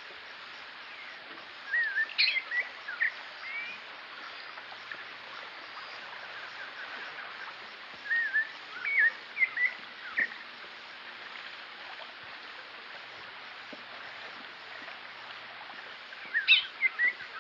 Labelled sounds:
Pale-breasted Thrush (Turdus leucomelas)
- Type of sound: song